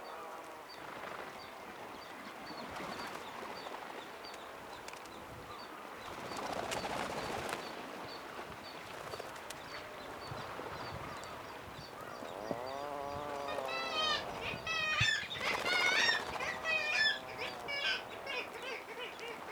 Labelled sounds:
Atlantic Puffin (Fratercula arctica)